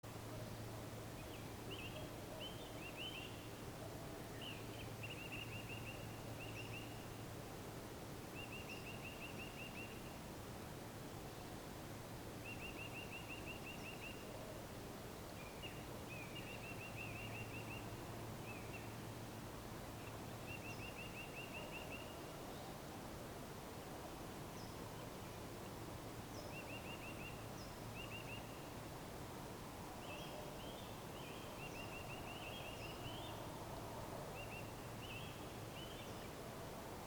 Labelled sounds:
Eurasian Nuthatch (Sitta europaea)
- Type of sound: song
- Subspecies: asiatica
- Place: Noyabrsk, Gorod Noyabr'sk, Yamalo-Nenets Autonomous Okrug, Russian Federation
- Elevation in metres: 110
- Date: 2018-05-28 08:00